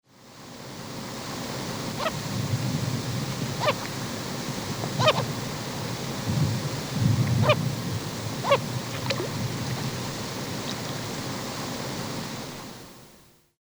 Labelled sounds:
Wilson's Phalarope (Phalaropus tricolor)
- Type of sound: call
- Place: Cotopaxi: Laguna de Limpiopungo, Ecuador
- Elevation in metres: 3850
- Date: 1983-10-10
- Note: Callsfromfeeding_flock on the water. Reference: XIIA 562-565